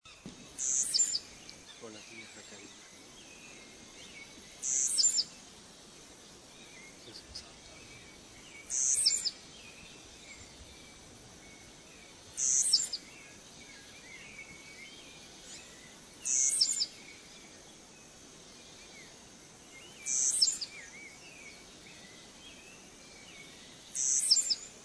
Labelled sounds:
Blue-black Grassquit (Volatinia jacarina)
- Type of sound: song
- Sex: male
- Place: CATIE campus, Turrialba, Costa Rica
- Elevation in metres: 600
- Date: 1987-05-29 09:00
- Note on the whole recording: Songs of one adult-plumaged male in shrubs and grassland